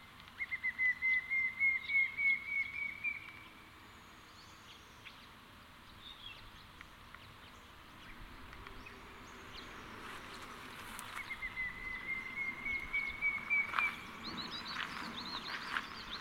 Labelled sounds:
Pallid Cuckoo (Cacomantis pallidus)
- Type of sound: call